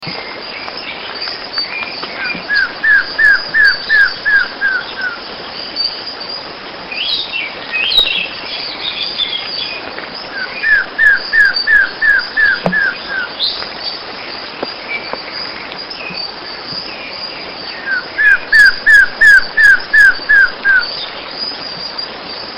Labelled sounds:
White-bearded Antshrike (Biatas nigropectus)
- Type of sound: song
- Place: Salão, Parque Nacional da Serra do Itajaí, Apiúna, Santa Catarina, Brazil
- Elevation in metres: 730
- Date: 2007-10-12 17:02